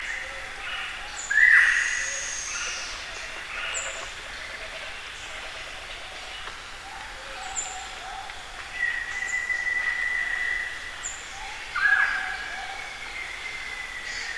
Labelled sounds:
Rufous Piha (Lipaugus unirufus)
- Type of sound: call
- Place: Bonampak, Chiapas, Mexico
- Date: 2003-04-11 08:45
- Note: ID certainty 80%. (Archiv. tape 164 side A track 9 seq. A)